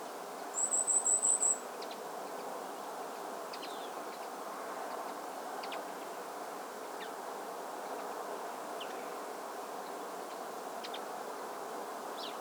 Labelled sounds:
Goldcrest (Regulus regulus)
- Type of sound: call